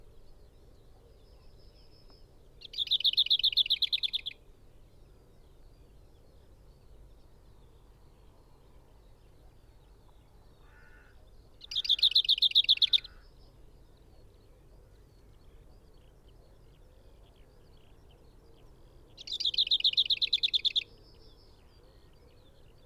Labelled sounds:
Lesser Whitethroat (Curruca curruca)
- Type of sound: song
- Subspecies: curruca
- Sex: male
- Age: adult
- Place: Ryedale District, (near Helperthorpe), North Yorkshire, England, United Kingdom
- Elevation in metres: 100
- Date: 2022-04-29 07:14